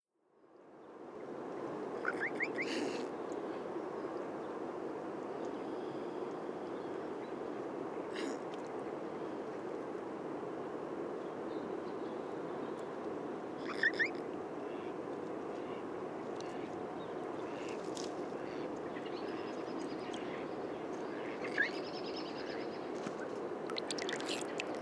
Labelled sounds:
Mute Swan (Cygnus olor)
- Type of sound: call
- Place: Ireland (near Cobh), Cork, County Cork, Ireland
- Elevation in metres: 30
- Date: 2020-12-30 12:00